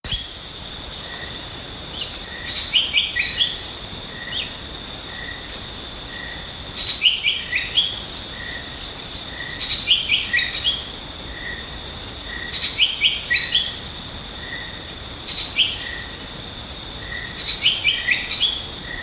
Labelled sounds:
Shining Drongo (Dicrurus atripennis)
- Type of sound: song
- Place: Mipoundi, Lekoko, Haut-Ogooue, Gabon
- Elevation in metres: 600
- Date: 2021-08-01 10:19